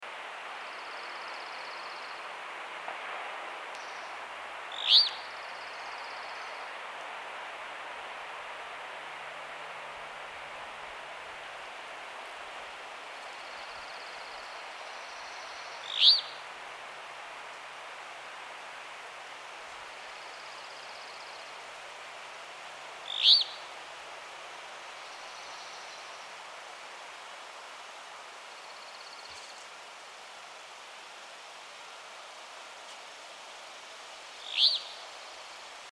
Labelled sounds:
Alder Flycatcher (Empidonax alnorum)
- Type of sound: call
- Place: Potter's Marsh, Anchorage, Alaska, United States
- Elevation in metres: 0
- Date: 2015-06-04 16:11
- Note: Probably same bird as XC354824, XC354825, XC354826